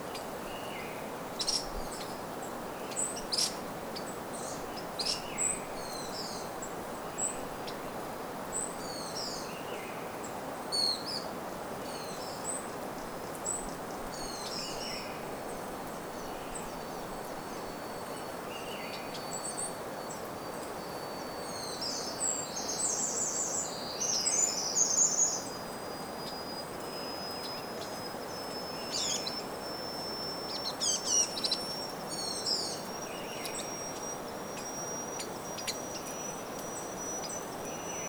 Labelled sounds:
Golden Parrotbill (Suthora verreauxi)